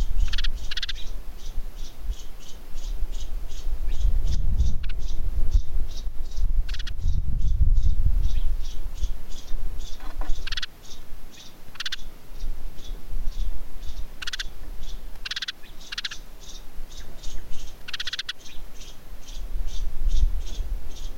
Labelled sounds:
Desert Sparrow (Passer simplex)